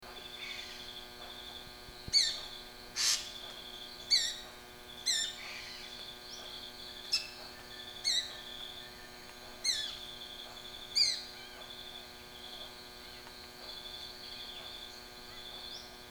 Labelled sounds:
Ashy Drongo (Dicrurus leucophaeus)
- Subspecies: leucogenis
- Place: Prey Srorng Community Forest, Oddar Meanchey Province, Cambodia
- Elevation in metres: 60
- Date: 2010-11-19 06:20
- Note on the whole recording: It seems likely that those taxa currently included in Ashy Drongo represent more than one species. This is a pale grey migratory species